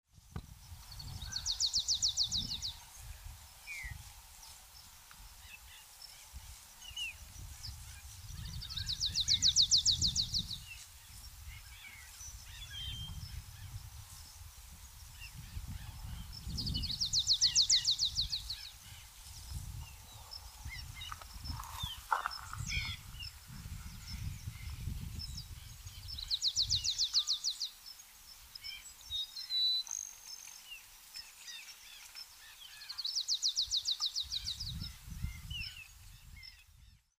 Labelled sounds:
Stripe-tailed Yellow Finch (Sicalis citrina)
- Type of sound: song
- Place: Caiapônia, Caiapônia, Goiás, Brazil
- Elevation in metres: 700
- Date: 2015-01-28 19:00